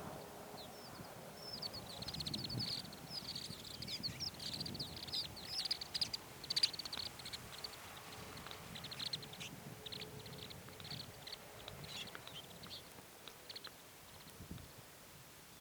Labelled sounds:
Lapland Longspur (Calcarius lapponicus)
- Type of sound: call, flight call
- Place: Electra, Wichita County, Texas, United States
- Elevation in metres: 340
- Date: 2022-12-23 12:00